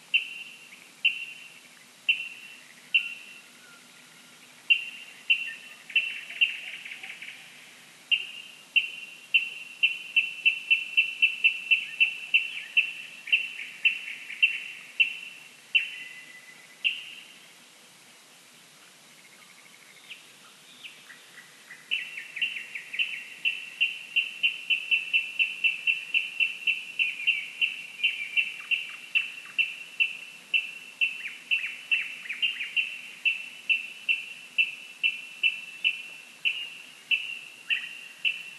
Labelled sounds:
Water Rail (Rallus aquaticus)
- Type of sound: song